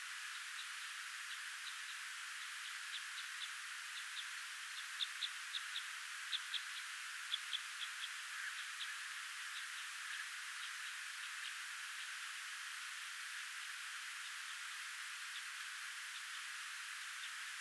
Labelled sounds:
Red Crossbill (Loxia curvirostra)